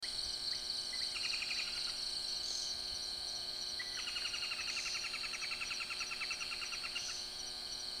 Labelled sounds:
Common Flameback (Dinopium javanense)
- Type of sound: song
- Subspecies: intermedium
- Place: Sangkrous Preychheu Community Forest, Cambodia
- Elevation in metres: 60
- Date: 2010-11-14 07:20